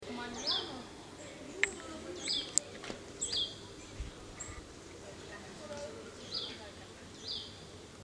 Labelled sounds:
Hutton's Vireo (Vireo huttoni)
- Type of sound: song
- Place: Tepoztlán, Morelos, Mexico
- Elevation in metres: 2000
- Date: 2014-03-21 14:00